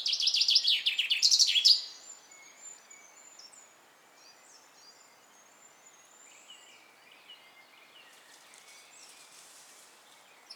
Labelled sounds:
Common Chaffinch (Fringilla coelebs)